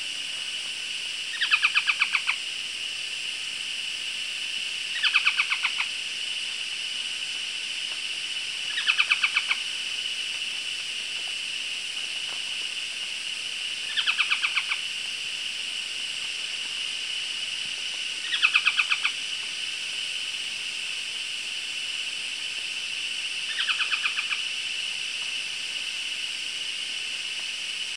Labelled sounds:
Chiriqui Foliage-gleaner (Automolus exsertus)
- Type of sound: song